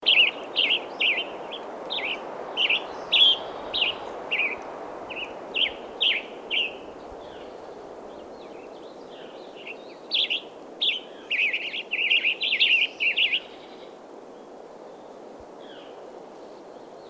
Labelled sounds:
Western Tanager (Piranga ludoviciana)
- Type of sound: song
- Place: Prescott National Forest (near Prescott), Yavapai County, Arizona, United States
- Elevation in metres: 1900
- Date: 2014-05-24 08:30
- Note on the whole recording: Two males singing close together from Ponderosa forest